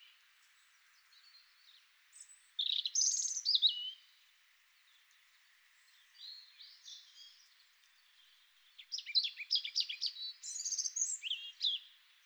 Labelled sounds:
European Robin (Erithacus rubecula)